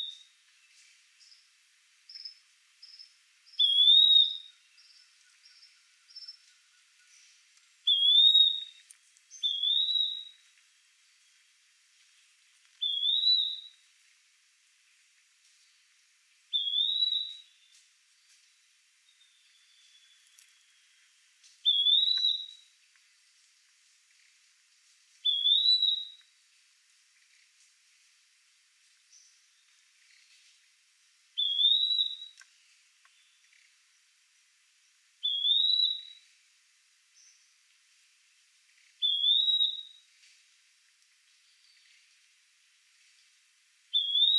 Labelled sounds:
Eastern Wood Pewee (Contopus virens)
- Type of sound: call